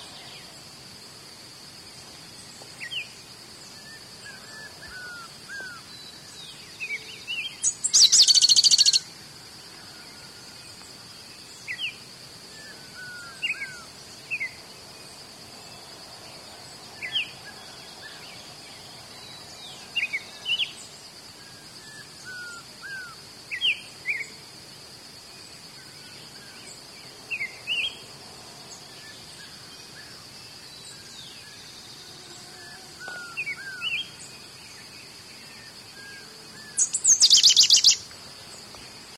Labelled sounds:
Pale-headed Brushfinch (Atlapetes pallidiceps)
- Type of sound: song